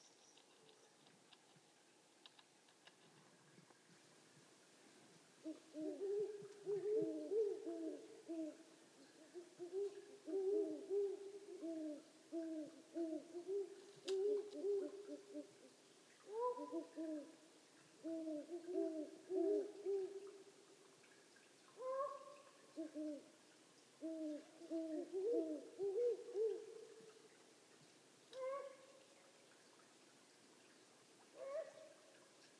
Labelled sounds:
Great Horned Owl (Bubo virginianus)